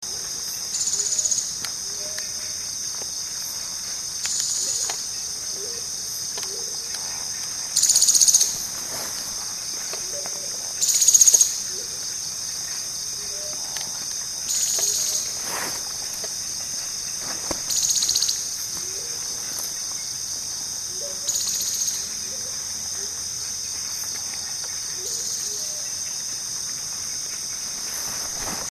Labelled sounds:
Moluccan Woodcock (Scolopax rochussenii)
- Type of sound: song
- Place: Obi island, near Jikotamo, Indonesia
- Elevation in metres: 100
- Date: 2010-03-21
- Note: Bird seen : YES See : Thibault M., Defos du Rau P., Pineau O. & Pangimangen W. 2013. New and interesting records for the Obi archipelago (north Maluku, Indonesia), including field observations and first description of the vocalisation of Moluccan Woodcock Scolopax rochussenii. Bull BOC 133(2): 83–115